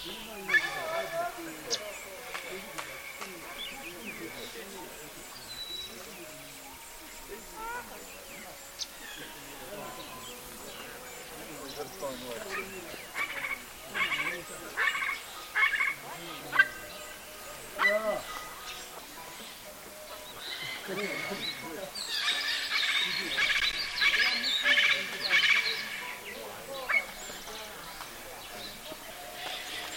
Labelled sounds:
Tibetan Eared Pheasant (Crossoptilon harmani)